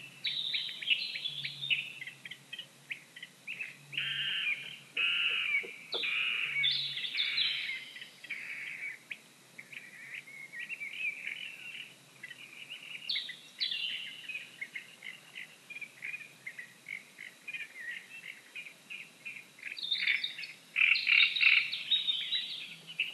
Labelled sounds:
Water Rail (Rallus aquaticus)
- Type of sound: song